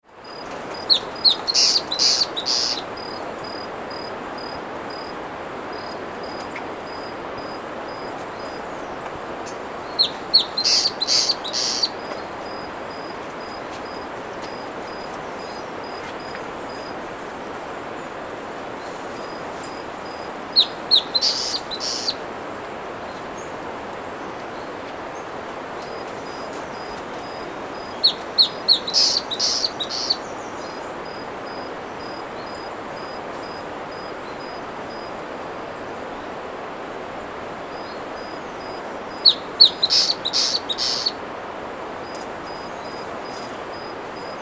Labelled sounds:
Streak-headed Antbird (Drymophila striaticeps)
- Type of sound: song
- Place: San Pedro, Manu Road, Peru
- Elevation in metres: 1500
- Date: 2011-10-05 9:29